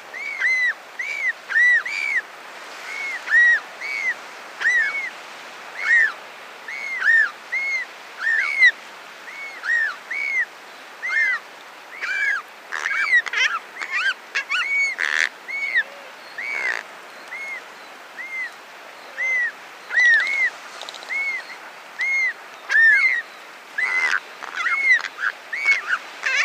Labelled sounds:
Swallow-tailed Gull (Creagrus furcatus)
- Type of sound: song